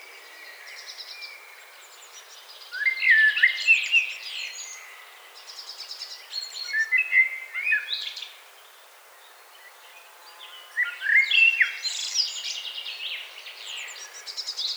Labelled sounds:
Common Blackbird (Turdus merula)
- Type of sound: song